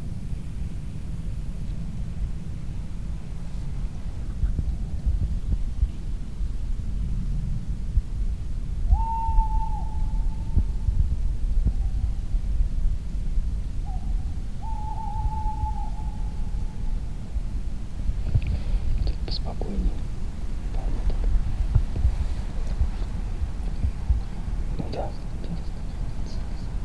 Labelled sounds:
Tawny Owl (Strix aluco)
- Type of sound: song